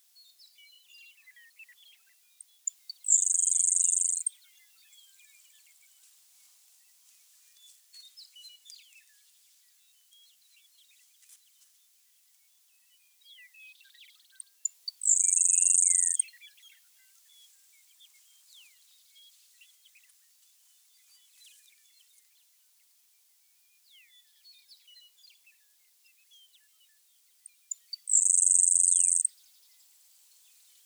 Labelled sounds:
Grasshopper Sparrow (Ammodramus savannarum)
- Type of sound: song